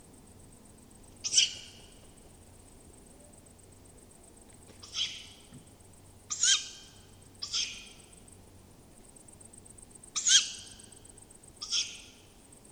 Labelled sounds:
Ural Owl (Strix uralensis)
- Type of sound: alarm call, begging call, call
- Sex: female, uncertain
- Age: adult, juvenile
- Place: Uppland, Sweden
- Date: 2021-07-12 00:01
- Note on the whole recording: Beak snapping 04:28-06.01 and 07:45-09.47? Three recordings of the same individuals are collected in the set Slagugglefamilj juli 2021